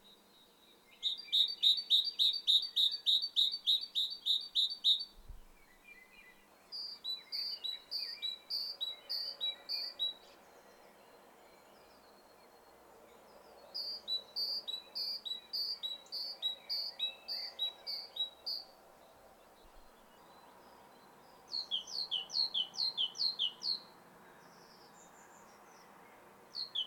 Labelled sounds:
Great Tit (Parus major)
- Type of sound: song